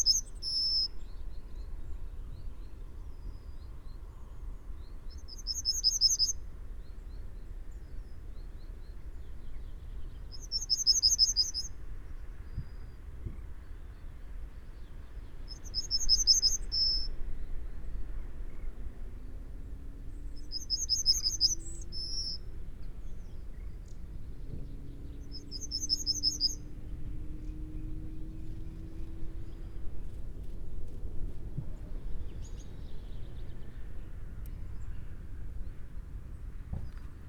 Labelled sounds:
Yellowhammer (Emberiza citrinella)
- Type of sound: song